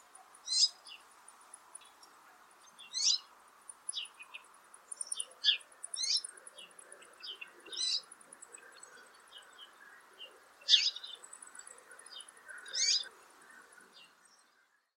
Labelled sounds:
European Serin (Serinus serinus)
- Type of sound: call
- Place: Rua Monte Castro, São vicente, Braga, Portugal
- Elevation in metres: 190
- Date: 2023-07-24 12:33